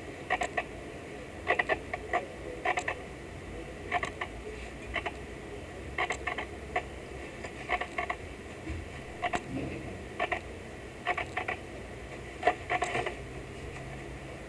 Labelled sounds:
Poecilimon bilgeri